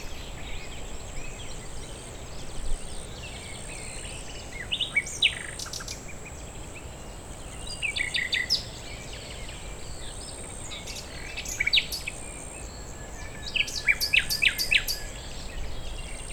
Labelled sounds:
Common Nightingale (Luscinia megarhynchos)
- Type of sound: song